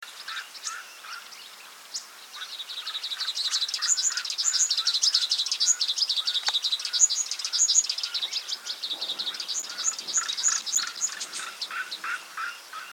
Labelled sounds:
Southern Red Bishop (Euplectes orix)
- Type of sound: song
- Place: Benfontijn Gamereserve, Lejweleputswa, Free State, South Africa
- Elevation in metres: 1200
- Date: 2013-01-09